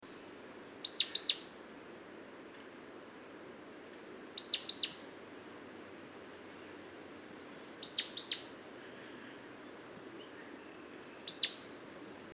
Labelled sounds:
Black-billed Scythebill (Campylorhamphus falcularius)
- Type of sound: call?
- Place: Itatiaia NP, Tres Picos trail, RJ, Brazil
- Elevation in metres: 1100
- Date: 2010-09-01 16:00